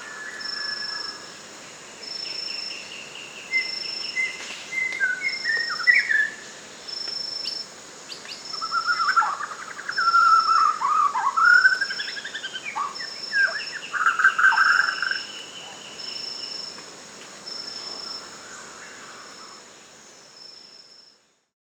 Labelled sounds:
White-crowned Shama (Copsychus stricklandii)
- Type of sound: song